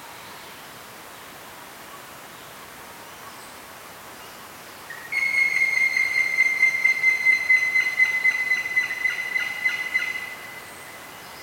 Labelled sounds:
Grey-headed Woodpecker (Picus canus)